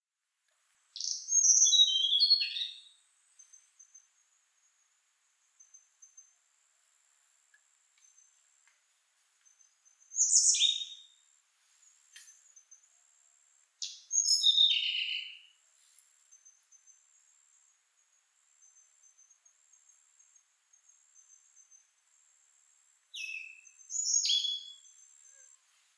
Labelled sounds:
Hill Blue Flycatcher (Cyornis whitei)
- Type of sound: song
- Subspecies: whitei
- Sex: male
- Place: Phou Phamarn Rock View Point, Phou Hin Poun NPA, Khammouane, Laos
- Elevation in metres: 480
- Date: 2023-06-04 17:30